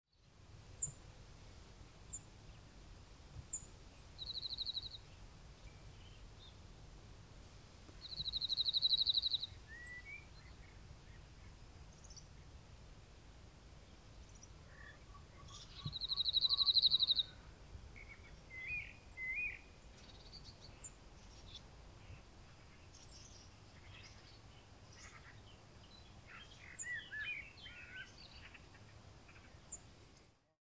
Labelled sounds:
Cirl Bunting (Emberiza cirlus)
- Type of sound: song
- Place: Acquapendente, Province of Viterbo, Lazio, Italy
- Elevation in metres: 400
- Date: 2022-07-11 13:30